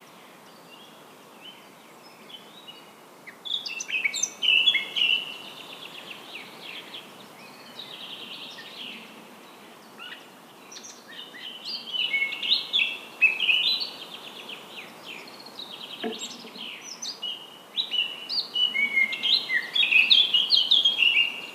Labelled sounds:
Eurasian Blackcap (Sylvia atricapilla)
- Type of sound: song
- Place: Siebentischwald, Augsburg, Bavarian Swabia, Bavaria, Germany
- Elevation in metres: 500
- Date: 2014-06-01